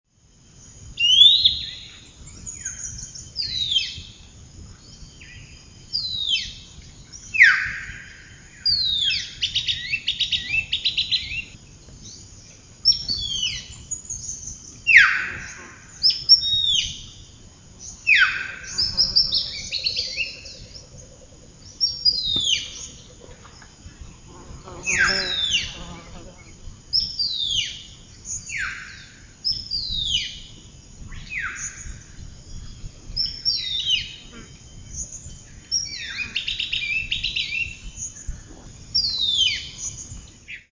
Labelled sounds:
Dusky Broadbill (Corydon sumatranus)
- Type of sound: call, song